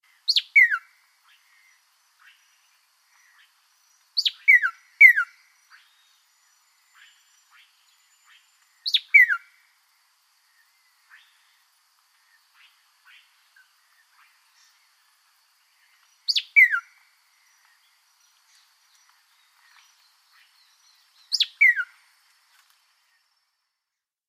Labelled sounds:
Long-billed Wren (Cantorchilus longirostris)
- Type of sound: song
- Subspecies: longirostris
- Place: Reserva Ecológica de Guapi Açu (REGUA), RJ, Brazil
- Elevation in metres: 30
- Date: 2015-08-27 08:15